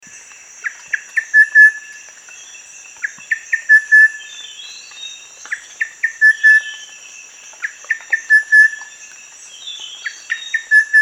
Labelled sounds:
Rufous-winged Illadopsis (Illadopsis rufescens)
- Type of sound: song
- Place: Ankasa NR, Ghana
- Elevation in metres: 100
- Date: 2016-04-09